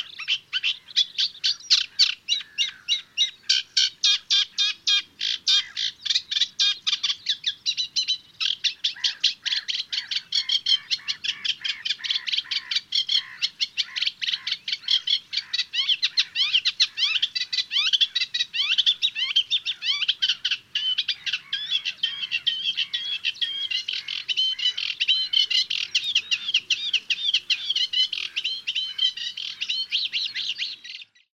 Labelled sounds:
Eurasian Reed Warbler (Acrocephalus scirpaceus)
- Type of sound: song